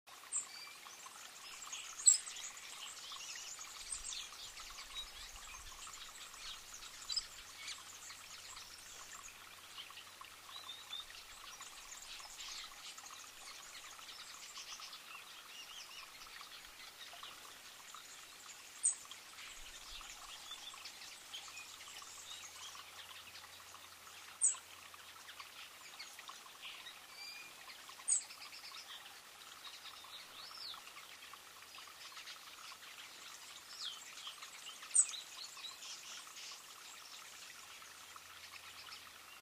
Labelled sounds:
European Robin (Erithacus rubecula)
- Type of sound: call
- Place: arroyo algarbe, hinojos, huelva, andalucía, Spain
- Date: 2015-12-10